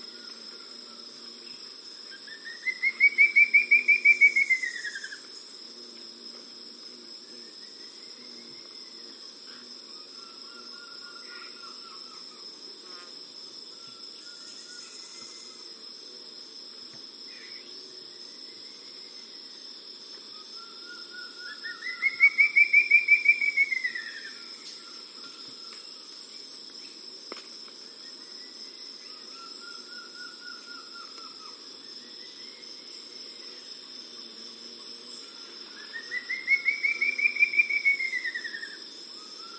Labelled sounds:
Spot-breasted Antvireo (Dysithamnus stictothorax)
- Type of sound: song
- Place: RPPN Serra Bonita, Camacan, Bahia., Brazil
- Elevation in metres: 850
- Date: 2017-03-24 09:00